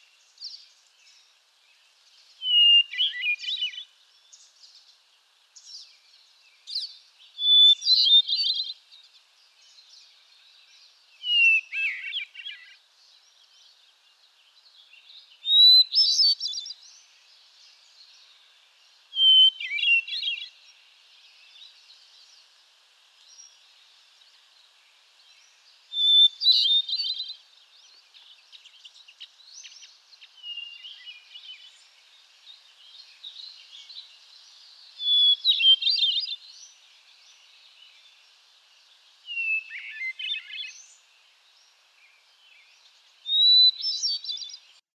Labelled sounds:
Hermit Thrush (Catharus guttatus)
- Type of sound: song